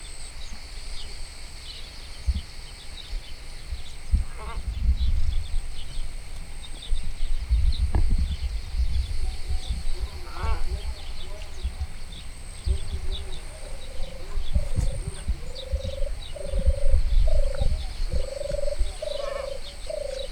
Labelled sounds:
Glossy Ibis (Plegadis falcinellus)
- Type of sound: flight call
- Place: Serres, Central Macedonia, Makedonia Thraki, Greece
- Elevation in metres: 30
- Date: 2017-07-10 08:30